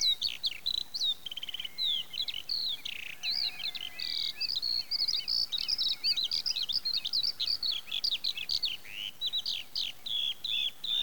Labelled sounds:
Eurasian Skylark (Alauda arvensis)
- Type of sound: dawn song